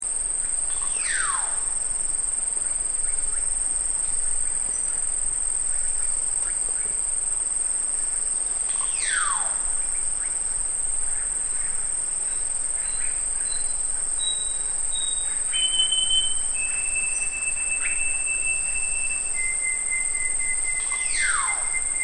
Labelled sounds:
Casqued Oropendola (Cacicus oseryi)
- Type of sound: song
- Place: Manu Learning Center, Madre de Dios, Peru
- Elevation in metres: 500
- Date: 2011-06-16 14:38
- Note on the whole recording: extended cut of typical natural song, with some insect and stream noise